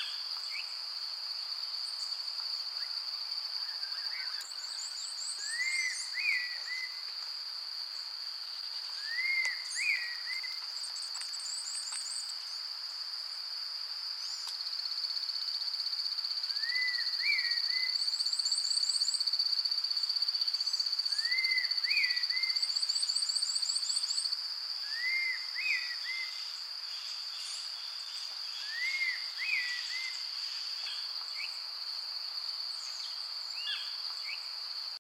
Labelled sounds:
Ochraceous Attila (Attila torridus)
- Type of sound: call